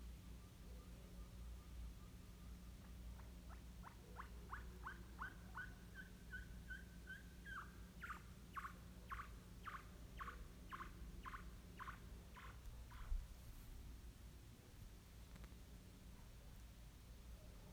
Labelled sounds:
Ferruginous Pygmy Owl (Glaucidium brasilianum)